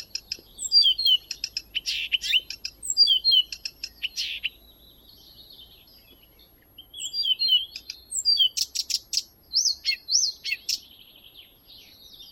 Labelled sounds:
Blyth's Reed Warbler (Acrocephalus dumetorum)
- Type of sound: song